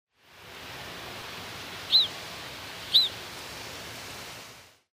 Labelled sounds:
Brown-capped Rosy Finch (Leucosticte australis)
- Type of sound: call
- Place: Sandia Crest, Bernalillo County, New Mexico, United States
- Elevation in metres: 3200
- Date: 2013-01-28 07:35
- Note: at bird feeders